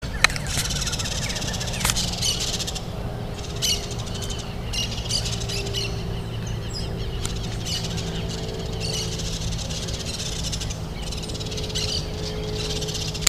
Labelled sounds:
Yellow-chevroned Parakeet (Brotogeris chiriri)
- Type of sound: song
- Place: Iporá, State of Goiás, Brazil
- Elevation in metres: 600
- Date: 2022-10-17 06:24